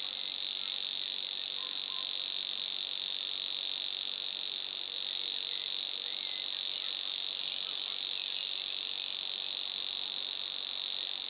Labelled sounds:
Savi's Warbler (Locustella luscinioides)